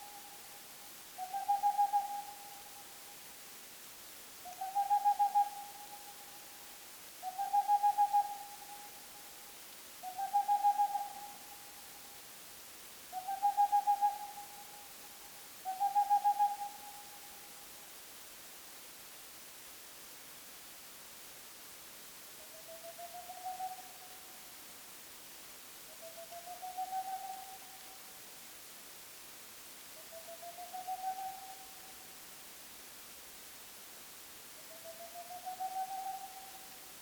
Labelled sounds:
Boreal Owl (Aegolius funereus)